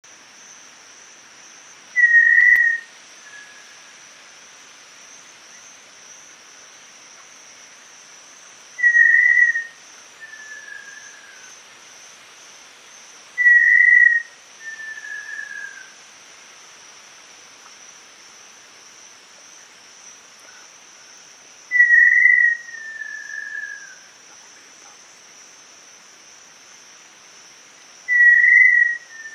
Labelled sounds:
Little Tinamou (Crypturellus soui)
- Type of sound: song
- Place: Nerópolis, Goiás-Fundação Paulo de Tarso, Brazil
- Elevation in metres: 850
- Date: 2018-04-26 10:05